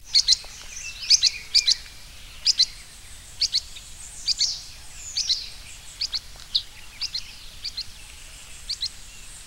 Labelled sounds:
Cobalt-rumped Parrotlet (Forpus xanthopterygius)